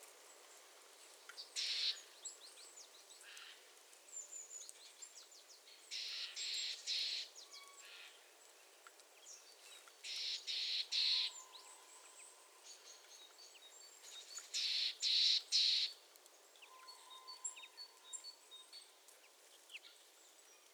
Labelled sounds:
Willow Tit (Poecile montanus)